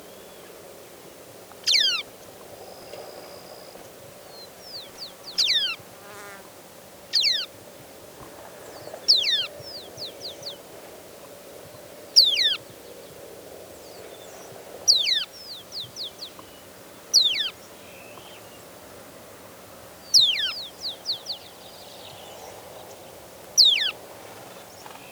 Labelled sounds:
Long-tailed Cinclodes (Cinclodes pabsti)
- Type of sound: call
- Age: adult
- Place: Ponte de madeira Bianco 5º (MB), São José dos Ausentes, Rio Grande do Sul, Brazil
- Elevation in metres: 1100
- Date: 2023-12-16 14:00